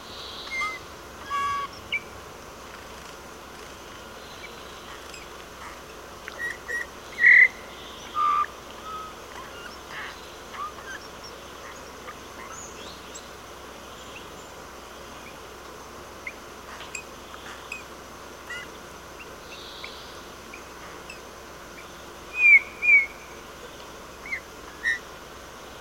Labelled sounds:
Eurasian Bullfinch (Pyrrhula pyrrhula)
- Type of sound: subsong